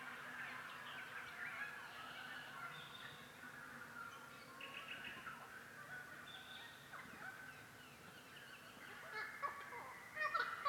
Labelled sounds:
Noisy Friarbird (Philemon corniculatus)
- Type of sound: call